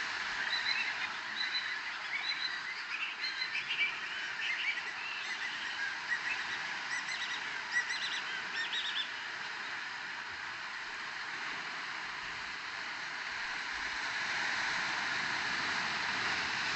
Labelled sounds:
Barolo Shearwater (Puffinus baroli)